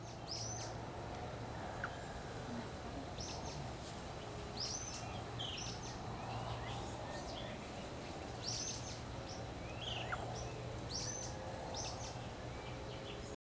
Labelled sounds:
Sulphur-bellied Flycatcher (Myiodynastes luteiventris)
- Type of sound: song
- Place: Sula, Santa Bárbara, Honduras
- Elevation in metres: 320
- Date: 2012-08-21 08:30